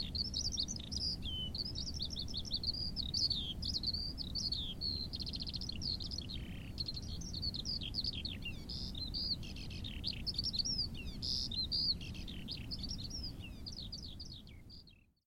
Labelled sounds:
Eurasian Skylark (Alauda arvensis)
- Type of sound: song
- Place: Inishbofin, County Galway, Ireland
- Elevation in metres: 20
- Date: 2015-04-23 09:00
- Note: One of many Skylarks (such happy news) that fill the air over just about every corner of Inishbofin, Co. Galway. Here are 15 seconds of Skylark song; much nicer than Andy Warhol's famous quote that refers to 15 seconds of transient human fame